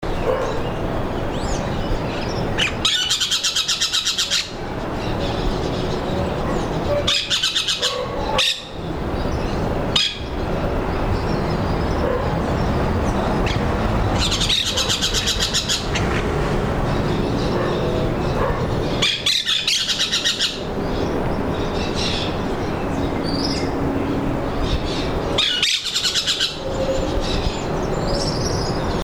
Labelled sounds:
White-winged Parakeet (Brotogeris versicolurus)
- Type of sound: song
- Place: Manaus, Amazonas, Brazil
- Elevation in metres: 50
- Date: 2011-10-25 07:30